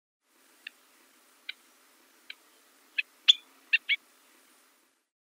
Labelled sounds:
Warbling Doradito (Pseudocolopteryx flaviventris)
- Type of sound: song
- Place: La Querencia, Barrio La Margarita, Partido de Saladillo, provincia de Buenos Aires, Argentina
- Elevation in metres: 45
- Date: 2002-12-07